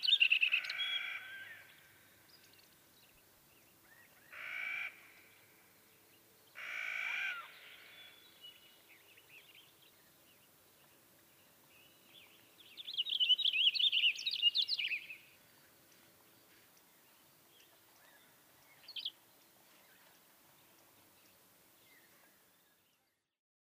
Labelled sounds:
Cassin's Finch (Haemorhous cassinii)
- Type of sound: song